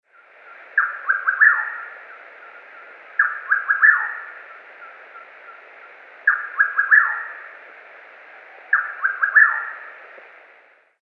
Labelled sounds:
Rufous Nightjar (Antrostomus rufus)
- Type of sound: song
- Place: Yaguarete Forest, Paraguay
- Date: 2000-08-12